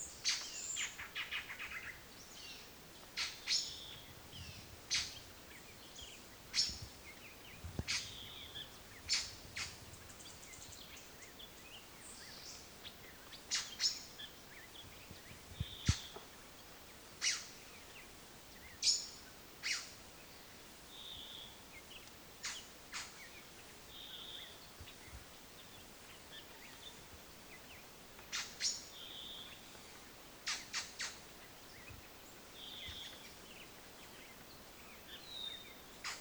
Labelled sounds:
Black-headed Saltator (Saltator atriceps)